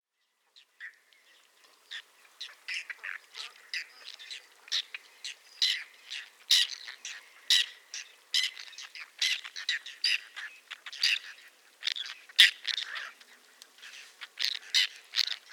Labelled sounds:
Whiskered Tern (Chlidonias hybrida)
- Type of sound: call, flight call
- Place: Poroszló, Füzesabony District, Heves County, Hungary
- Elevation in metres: 80
- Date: 2021-07-12 14:14